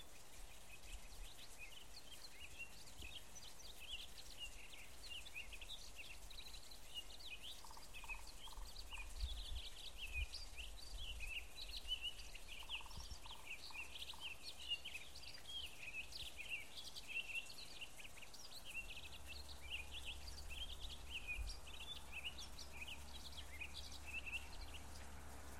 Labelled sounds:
Townsend's Solitaire (Myadestes townsendi)
- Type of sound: song